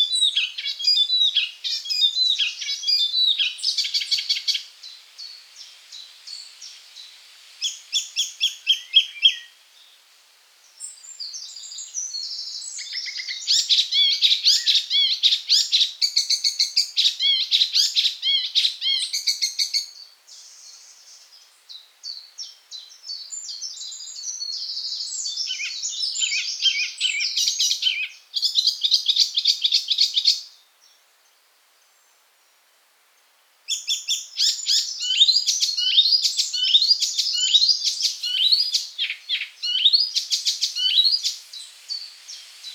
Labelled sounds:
Icterine Warbler (Hippolais icterina)